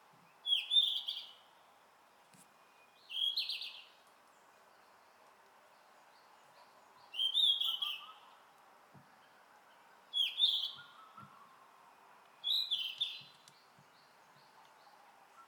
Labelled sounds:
Yellow-rumped Flycatcher (Ficedula zanthopygia)
- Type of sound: song